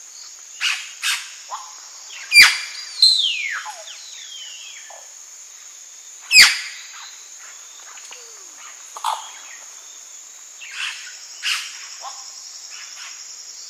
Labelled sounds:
Casqued Oropendola (Cacicus oseryi)